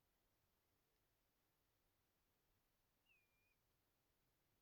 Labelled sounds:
Grey Plover (Pluvialis squatarola)
- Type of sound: nocturnal flight call
- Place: Minnertsga, Waadhoeke, Friesland, Netherlands
- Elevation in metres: 0
- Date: 2021-05-09 00:00